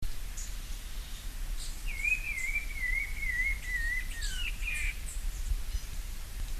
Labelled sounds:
Rufous-browed Peppershrike (Cyclarhis gujanensis)
- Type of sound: song
- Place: Reserva Biológica Estadual da Canela Preta, Botuverá Santa Catarina, Brazil
- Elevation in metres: 600
- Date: 2010-03-31 17:05
- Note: different song